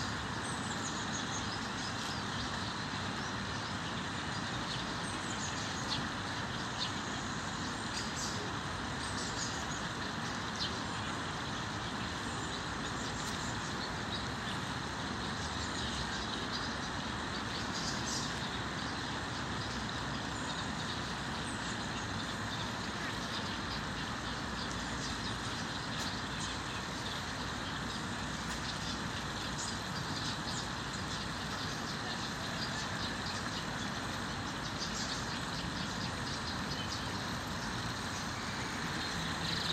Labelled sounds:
Eurasian Reed Warbler (Acrocephalus scirpaceus)
- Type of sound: song